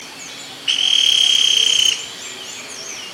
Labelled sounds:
Scale-crested Pygmy Tyrant (Lophotriccus pileatus)
- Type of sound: song
- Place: Finca Monteverde at Olinda II, Merida, Venezuela
- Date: 2000-07-26 06:30
- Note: ID certainty 100%. (Archiv. tape 112 side B track 5 seq. A)